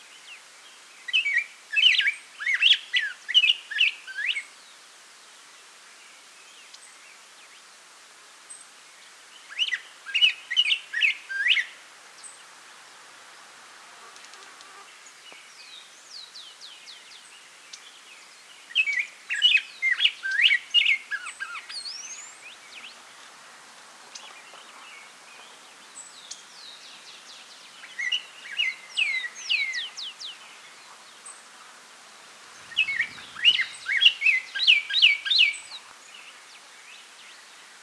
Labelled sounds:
Black-backed Grosbeak (Pheucticus aureoventris)
- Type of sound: song